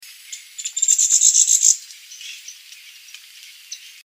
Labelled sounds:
Short-tailed Parrotbill (Neosuthora davidiana)
- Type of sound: call?
- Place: Tam Dao National Park, Vietnam
- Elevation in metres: 1100
- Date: 2010-03-22